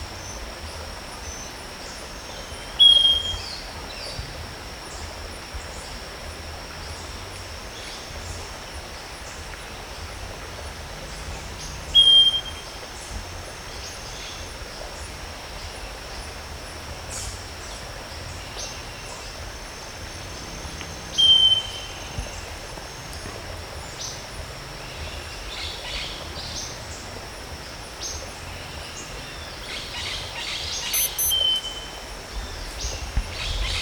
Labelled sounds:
Southern Nightingale-Wren (Microcerculus marginatus)
- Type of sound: song